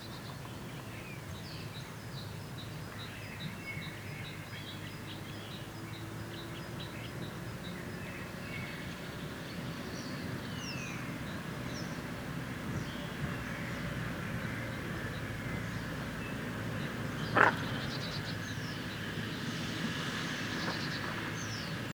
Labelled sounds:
Common Merganser (Mergus merganser)
- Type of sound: call